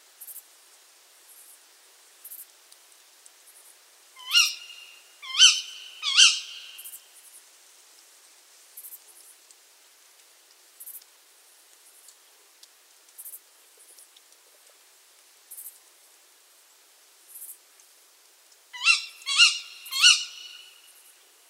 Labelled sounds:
Tawny Owl (Strix aluco)
- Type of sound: call